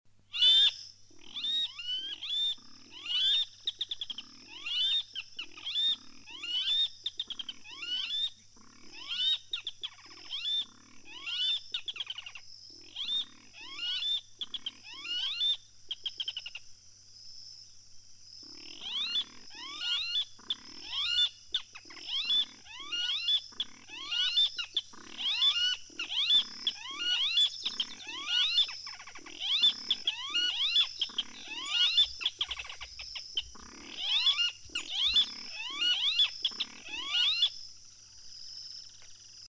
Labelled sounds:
Blackish Rail (Pardirallus nigricans)
- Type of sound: call, song
- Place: Reserva Ecológica de Guapiaçu, RJ, Brazil
- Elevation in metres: 30
- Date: 2006-10-16 07:30
- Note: natural song / duet